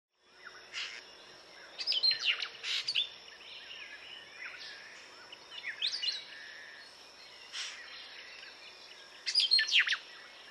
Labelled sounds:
Black-bellied Starling (Notopholia corusca)
- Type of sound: song
- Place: Oribi gorge, Kwazulu-Natal, South Africa
- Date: 2014-10-31 07:00